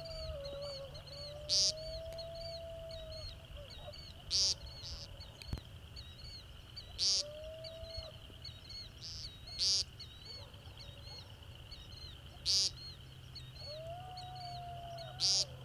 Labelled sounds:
American Woodcock (Scolopax minor)